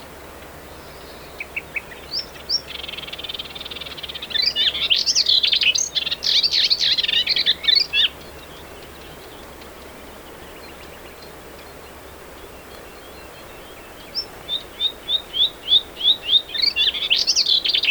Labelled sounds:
Melodious Warbler (Hippolais polyglotta)
- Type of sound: song